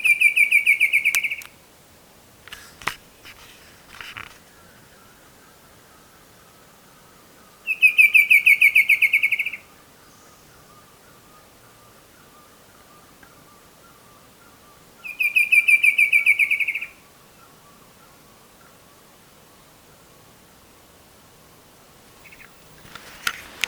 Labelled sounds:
Bicolored Antvireo (Dysithamnus occidentalis)
- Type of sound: song